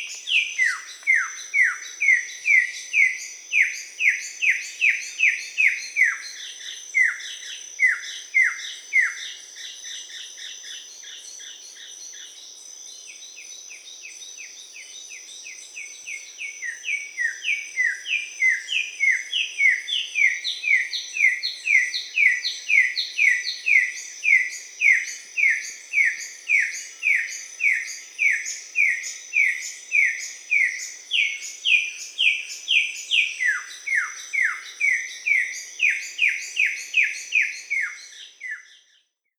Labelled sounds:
Olive Tanager (Chlorothraupis frenata)
- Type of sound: song